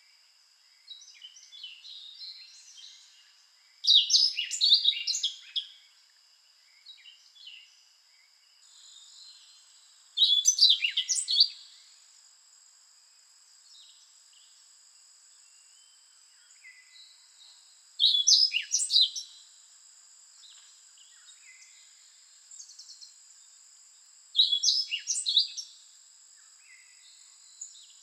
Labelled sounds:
Orange-billed Nightingale-Thrush (Catharus aurantiirostris)
- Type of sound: song